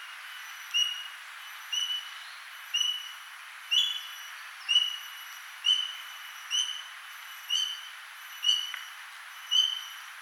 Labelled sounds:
Crested Goshawk (Accipiter trivirgatus)
- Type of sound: call
- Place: West Coast Park, Singapore
- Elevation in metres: 10
- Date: 2020-04-02 10:41